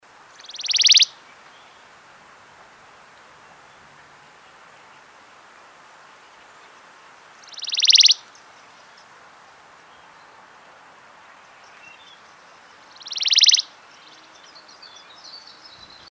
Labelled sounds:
Grey-backed Cisticola (Cisticola subruficapilla)
- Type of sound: song
- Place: Helderberg NR, Western Cape, South Africa
- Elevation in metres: 170
- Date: 2017-09-20